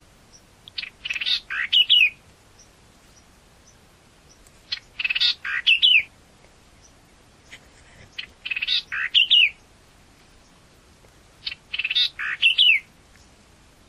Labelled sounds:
Marsh Babbler (Pellorneum palustre)
- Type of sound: song
- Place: Dibru-Saikhowa NP, Assam, India
- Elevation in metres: 118
- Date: 2010-12-22 8:30